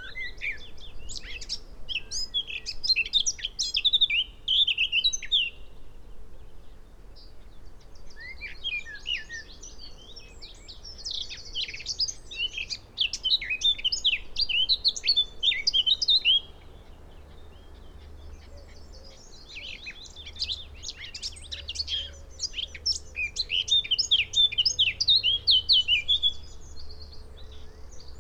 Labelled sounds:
Eurasian Blackcap (Sylvia atricapilla)
- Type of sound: song